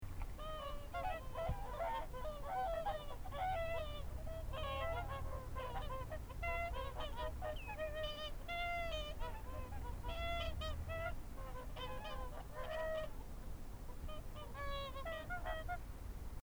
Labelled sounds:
Whooper Swan (Cygnus cygnus)
- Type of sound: call
- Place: Scousburgh, Shetland Islands, Scotland, United Kingdom
- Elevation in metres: 0
- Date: 2020-12-05 10:30
- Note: Calls from flock of about 30 birds on loch; also single Redshank call